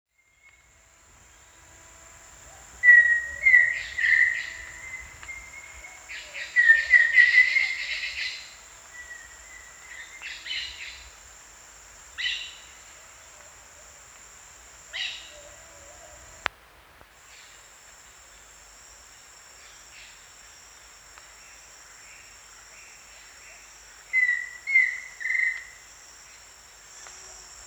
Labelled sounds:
Pheasant Cuckoo (Dromococcyx phasianellus)
- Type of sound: song
- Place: Peru Madre Selva, Loreto, Peru
- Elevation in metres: 100